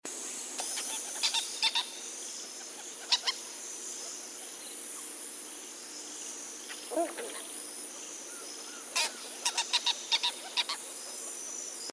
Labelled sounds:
Wattled Jacana (Jacana jacana)
- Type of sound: call
- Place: Pampa Hermosa, Loreto dept., Peru
- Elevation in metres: 170
- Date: 1996-08-17 09:30
- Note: Calls from an adult as it flushed from edge of pool by pasture and second growth